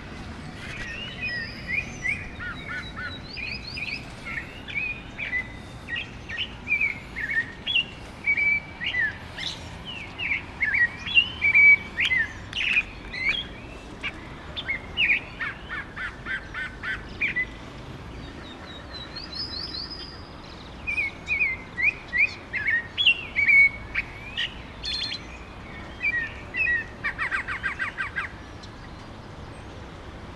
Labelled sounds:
Clay-colored Thrush (Turdus grayi)
- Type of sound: song